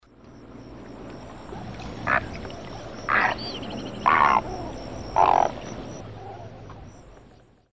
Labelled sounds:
Cocoi Heron (Ardea cocoi)
- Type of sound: flight call
- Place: Manabí: La Segua marsh (Chone lakes), Ecuador
- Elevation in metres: 20